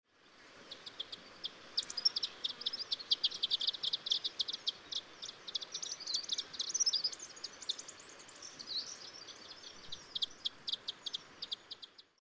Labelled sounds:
Yellow-rumped Thornbill (Acanthiza chrysorrhoa)
- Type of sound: call
- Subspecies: chrysorrhoa
- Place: The Loop, Kalbarri National Park, Kalbarri, Australia
- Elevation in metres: 200
- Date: 2012-05-11 10:30
- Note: small group of about 8 birds foraging on the ground..Recording equipment: Telinga Pro 7 Dat Mic, Sound Devices 702